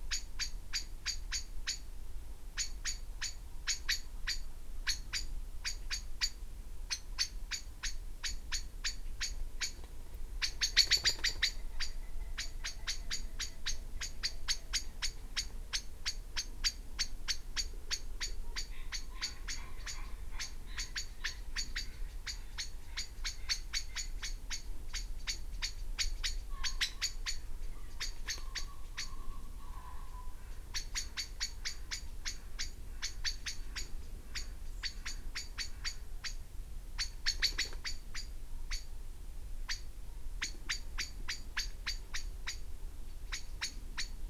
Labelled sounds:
Common Blackbird (Turdus merula)